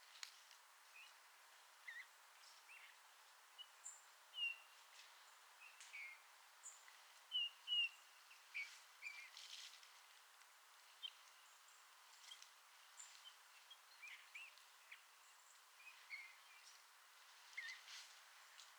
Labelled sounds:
Eurasian Bullfinch (Pyrrhula pyrrhula)